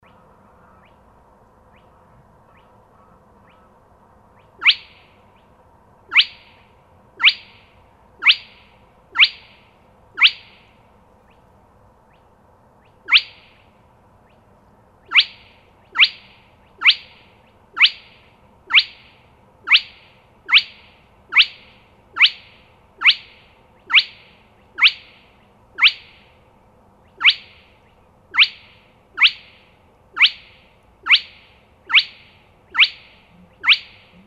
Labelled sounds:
Spotted Crake (Porzana porzana)
- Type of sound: call
- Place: Råmosen, Ballerup, Denmark
- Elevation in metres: 0
- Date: 2010-04-13 02:24